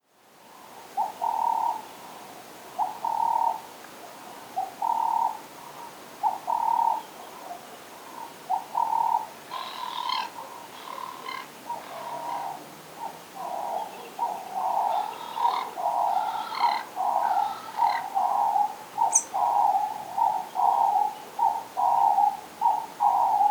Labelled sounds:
Ring-necked Dove (Streptopelia capicola)
- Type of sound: call
- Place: Bloemfontein, Free State, South Africa
- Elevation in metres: 1300
- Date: 2019-01-26 19:29